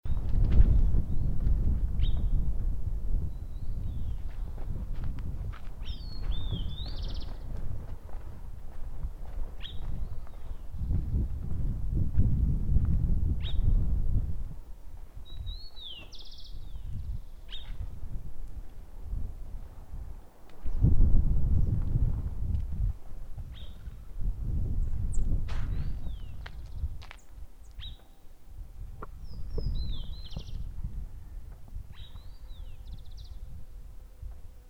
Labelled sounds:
Ornate Tinamou (Nothoprocta ornata)
- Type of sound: Song
- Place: Lagunillas, Ruta 7, Jujuy, Argentina
- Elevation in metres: 3500
- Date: 2012-02-13